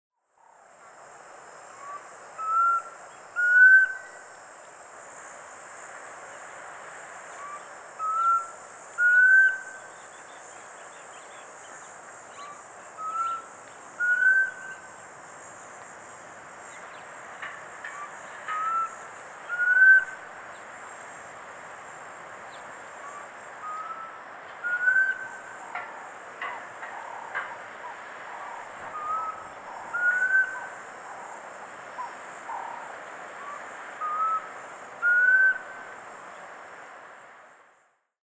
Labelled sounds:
Black Cuckoo (Cuculus clamosus)
- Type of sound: song
- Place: Omaruru area west, Namibia
- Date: 2016-11-10 17:00